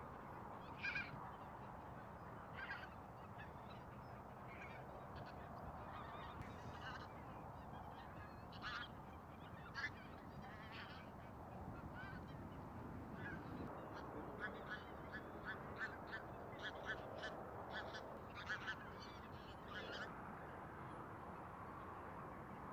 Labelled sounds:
Pink-footed Goose (Anser brachyrhynchus)
- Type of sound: call